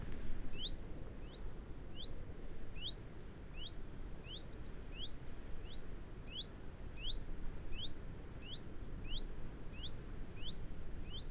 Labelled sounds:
Common Chiffchaff (Phylloscopus collybita)
- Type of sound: call
- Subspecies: collybita
- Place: Ryedale District (near Helperthorpe), North Yorkshire, England, United Kingdom
- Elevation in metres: 80
- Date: 2022-04-23 08:31